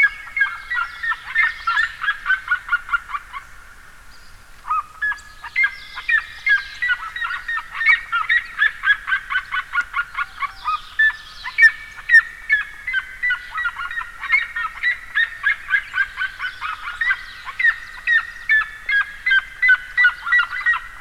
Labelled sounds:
Red-legged Seriema (Cariama cristata)
- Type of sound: song